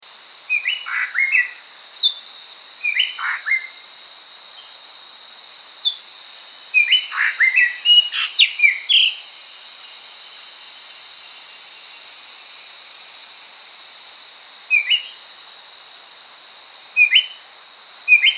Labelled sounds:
Sri Lanka Drongo (Dicrurus lophorinus)
- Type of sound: song
- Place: Sinharaja NP, Ratnapura, Sri Lanka
- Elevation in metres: 500
- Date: 2014-12-15